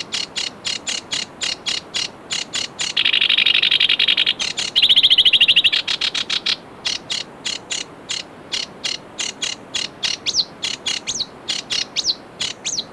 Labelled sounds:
Marsh Warbler (Acrocephalus palustris)
- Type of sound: song